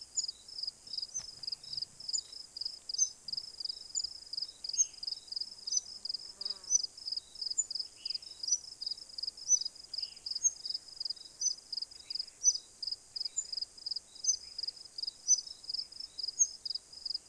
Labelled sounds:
Blue-throated Mountaingem (Lampornis clemenciae)
- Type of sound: song